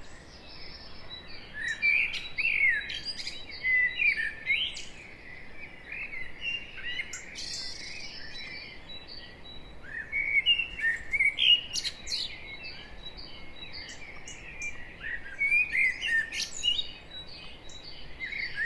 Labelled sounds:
Common Blackbird (Turdus merula)
- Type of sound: song